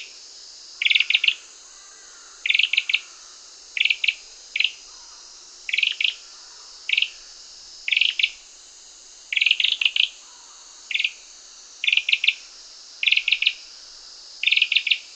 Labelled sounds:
Okinawa Robin (Larvivora namiyei)
- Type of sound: call